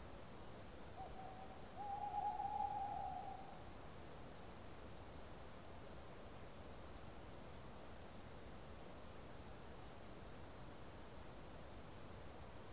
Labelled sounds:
Tawny Owl (Strix aluco)
- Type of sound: song